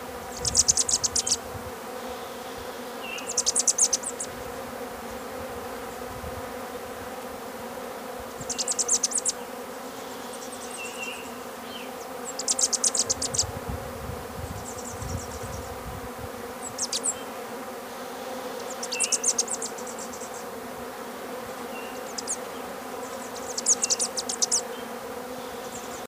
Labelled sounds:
Tamarugo Conebill (Conirostrum tamarugense)
- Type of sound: song